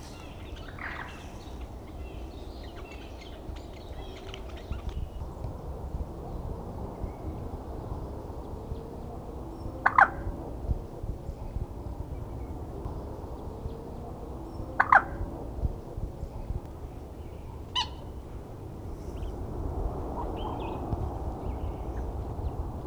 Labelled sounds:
Common Moorhen (Gallinula chloropus)
- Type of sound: alarm call